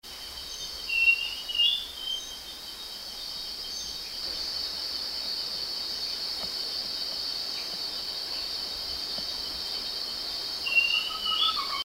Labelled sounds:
Northern Schiffornis (Schiffornis veraepacis)
- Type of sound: song
- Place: Las Heliconias Lodge, Volcan Tenorio, Alajuela, Costa Rica
- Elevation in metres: 550
- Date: 2014-01-12 18:30